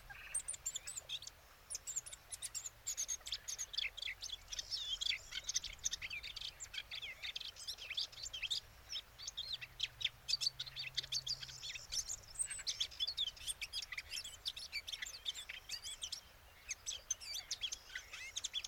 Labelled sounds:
Eurasian Blackcap (Sylvia atricapilla)
- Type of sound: song